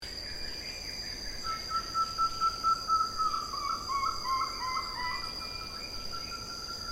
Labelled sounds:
Red-billed Dwarf Hornbill (Lophoceros camurus)
- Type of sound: song
- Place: Mbam et Djerem National Park, WCS research station for Chimpanzee studies, main camp, Cameroon
- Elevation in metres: 750
- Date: 2019-03-04 18:00
- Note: Same male as XC467994 but eight minutes later